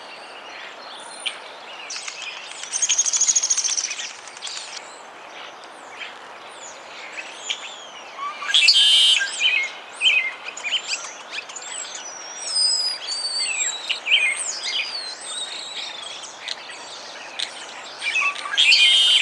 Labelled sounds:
Red-winged Blackbird (Agelaius phoeniceus)
- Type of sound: call